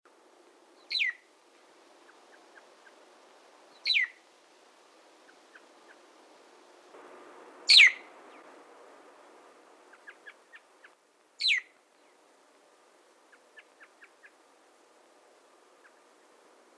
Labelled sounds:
Tawny Antpitta (Grallaria quitensis)
- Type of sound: call, song
- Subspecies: quitensis
- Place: 1km W Laguna Papallacta, Napo, Ecuador
- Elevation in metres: 3580
- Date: 1997-08-05 11:30